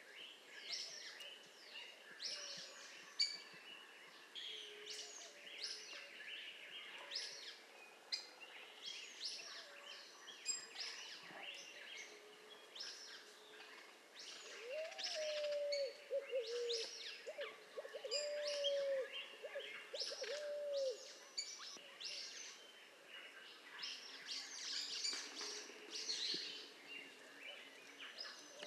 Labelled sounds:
Red-billed Pigeon (Patagioenas flavirostris)
- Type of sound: song